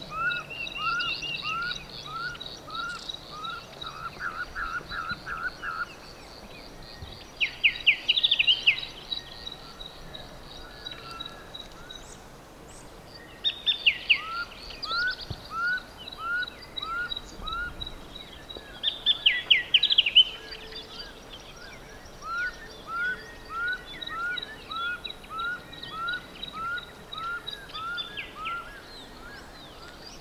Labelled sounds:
Common Scimitarbill (Rhinopomastus cyanomelas)
- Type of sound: call